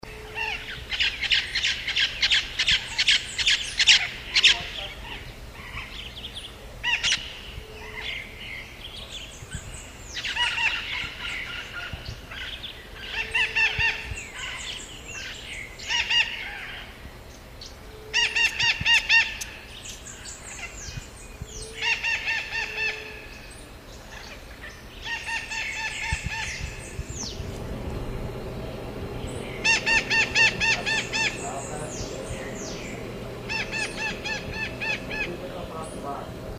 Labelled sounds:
Blue-winged Macaw (Primolius maracana)
- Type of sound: flight call
- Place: Açude da Concórdia - Valença - RJ, Brazil
- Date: 2007-09-02 08:20